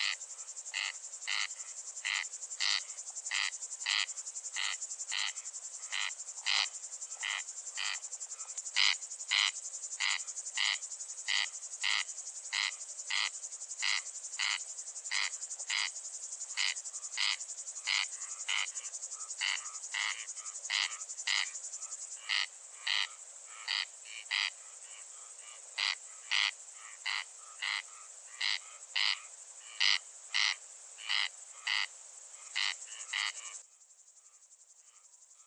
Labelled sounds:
Corn Crake (Crex crex)
- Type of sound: song